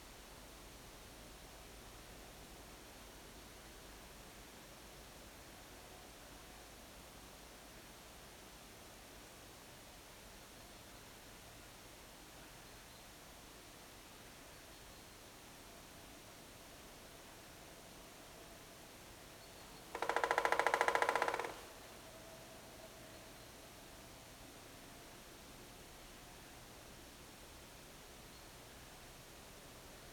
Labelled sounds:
Eurasian Three-toed Woodpecker (Picoides tridactylus)
- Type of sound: drumming